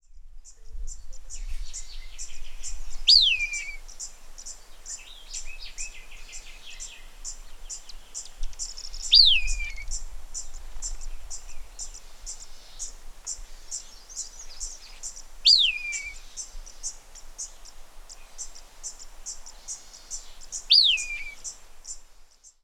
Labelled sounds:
Mountain Elaenia (Elaenia frantzii)
- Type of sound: song
- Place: Villa de Leyva, Colombia
- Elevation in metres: 2200